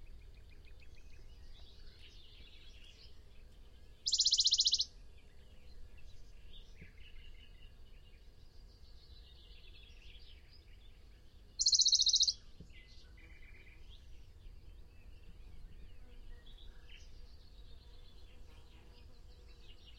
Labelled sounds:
Western Bonelli's Warbler (Phylloscopus bonelli)
- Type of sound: song